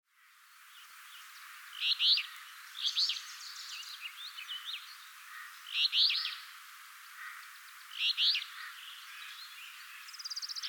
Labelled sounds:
Alder Flycatcher (Empidonax alnorum)
- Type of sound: song
- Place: Canoe Reach, Kinbasket Lake, British Columbia, Canada
- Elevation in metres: 750
- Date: 2014-06-03 09:30
- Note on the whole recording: Sympatric here with Willow Flycatcher, separated by subtle habitat preferences